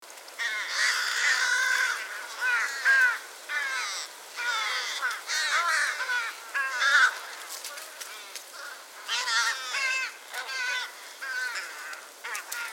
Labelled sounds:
American Crow (Corvus brachyrhynchos)
- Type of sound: call
- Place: Powderhorn Park, Minneapolis, Hennepin, Minnesota, United States
- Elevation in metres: 260
- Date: 2014-01-16 11:26